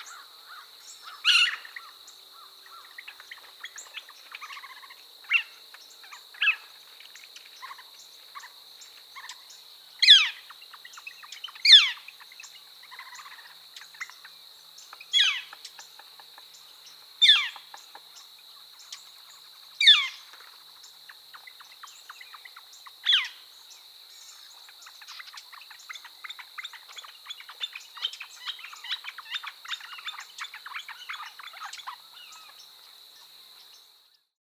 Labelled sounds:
Northern Flicker (Colaptes auratus)
- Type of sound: call